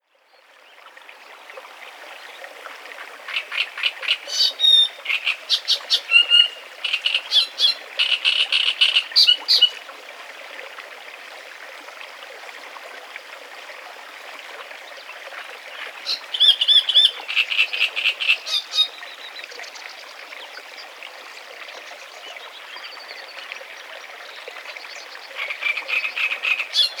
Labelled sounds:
Great Reed Warbler (Acrocephalus arundinaceus)
- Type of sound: song
- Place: Siikalahti, Parikkala, South Karelia, Finland
- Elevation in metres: 70
- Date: 2017-06-15 08:04